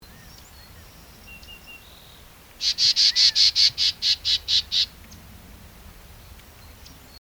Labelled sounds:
Black-tailed Gnatcatcher (Polioptila melanura)
- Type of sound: song
- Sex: male
- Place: Amargosa Valley, Nye County, Nevada, United States
- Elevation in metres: 700
- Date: 2019-04-30 07:00
- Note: about 20ft away in a mixed quail bush and mesquite